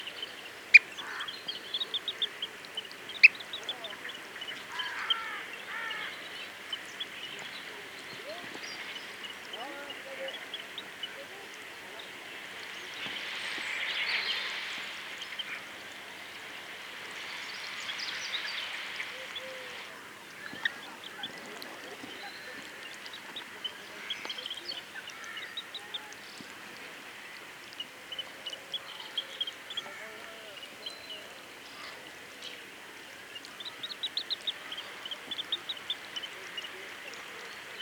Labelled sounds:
Kentish Plover (Charadrius alexandrinus)
- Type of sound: alarm call, begging call, call
- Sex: female
- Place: Dragey-Ronthon, Manche, Normandy, France
- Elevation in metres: 10
- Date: 2019-08-24 22:00